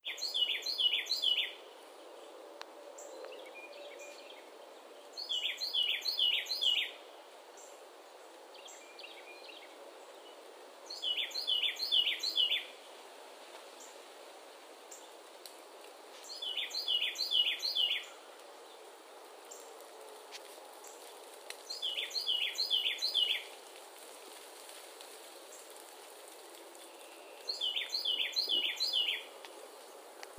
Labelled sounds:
Carolina Wren (Thryothorus ludovicianus)
- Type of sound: song
- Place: Dover, Kent County, Delaware, United States
- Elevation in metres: 10
- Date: 2016-05-18 09:00